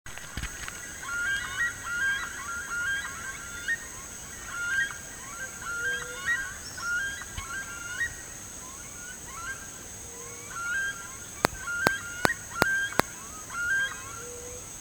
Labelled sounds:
Chestnut-winged Chachalaca (Ortalis garrula)
- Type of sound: song
- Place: Coloso, Sucre, Montes de Maria, Colombia
- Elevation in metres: 300
- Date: 2011-08-08 08:00